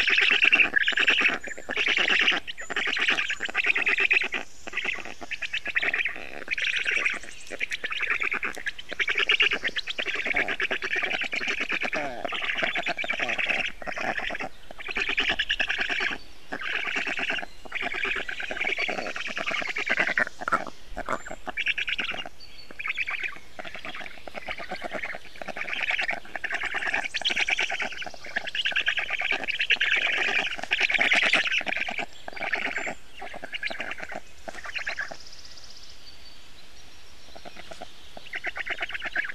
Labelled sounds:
Black Stork (Ciconia nigra)